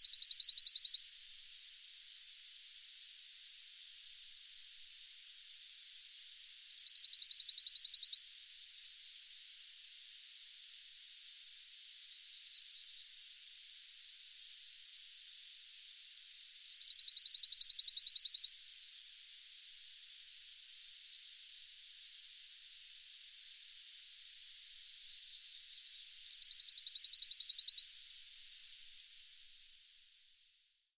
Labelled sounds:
Chipping Sparrow (Spizella passerina)
- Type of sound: song